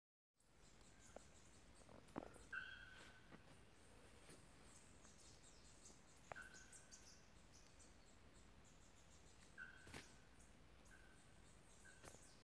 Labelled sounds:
Bare-throated Bellbird (Procnias nudicollis)
- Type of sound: song
- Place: São Francisco do Sul, Santa Catarina, Brazil
- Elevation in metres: 30
- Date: 2020-08-04 09:00